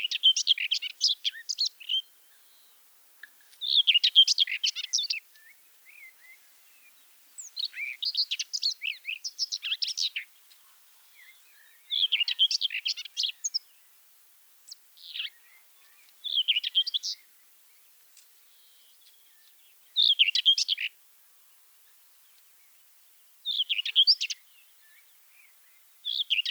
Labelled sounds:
Common Whitethroat (Curruca communis)
- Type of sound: song